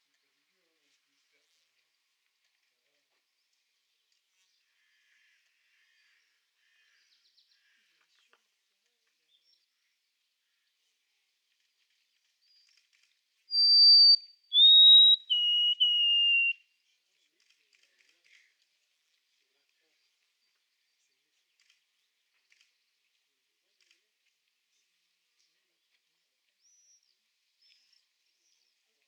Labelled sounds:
White-throated Sparrow (Zonotrichia albicollis)
- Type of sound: song